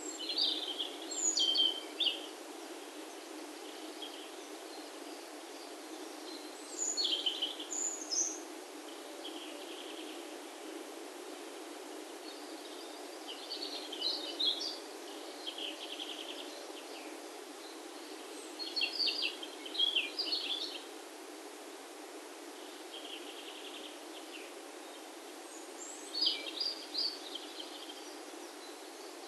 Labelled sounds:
European Robin (Erithacus rubecula)
- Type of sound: song